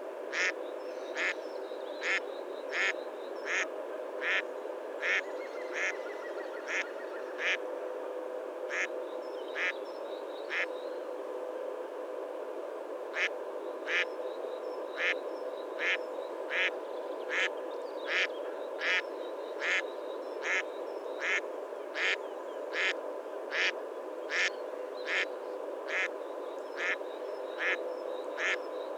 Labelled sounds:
Mallard (Anas platyrhynchos)